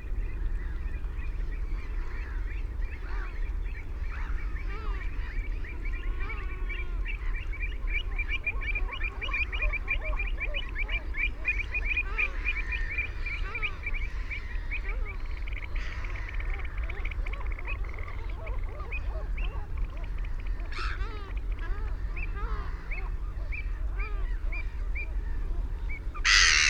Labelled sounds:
Black-headed Gull (Chroicocephalus ridibundus)